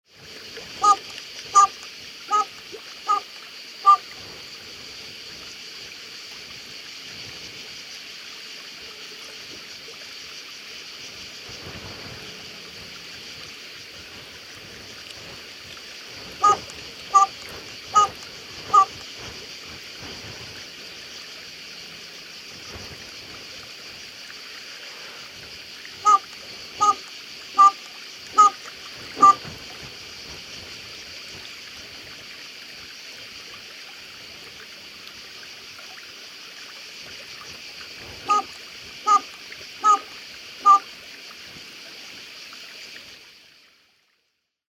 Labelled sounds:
Hooded Crow (Corvus cornix)
- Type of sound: call, song
- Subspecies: cornix
- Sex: male
- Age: adult
- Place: Općina Pag, Zadarska županija, Croatia
- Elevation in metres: 110
- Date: 2021-08-18 06:00